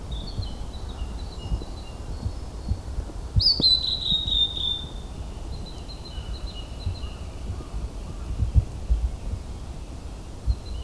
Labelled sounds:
Blue-and-white Flycatcher (Cyanoptila cyanomelana)
- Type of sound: song
- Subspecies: cyanomelana
- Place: northern slope of Mt Fuji, (Subaru Road), Fujikawaguchiko, Yamanashi Prefecture, Japan
- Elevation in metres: 1100
- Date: 2017-05-05 08:00